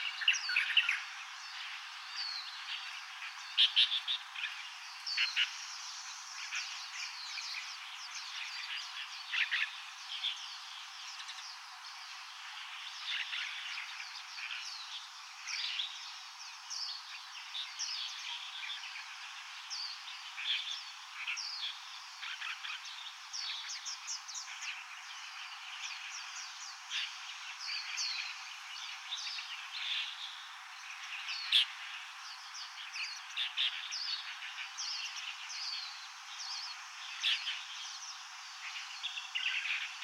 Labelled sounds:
Light-vented Bulbul (Pycnonotus sinensis)